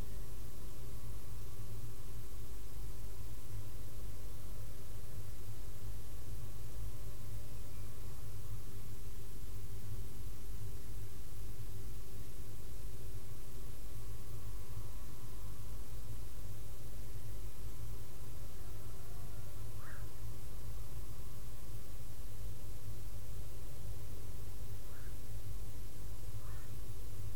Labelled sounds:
Black-crowned Night Heron (Nycticorax nycticorax)